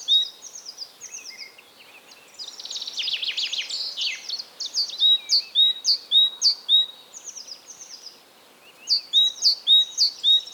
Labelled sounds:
Great Tit (Parus major)
- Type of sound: song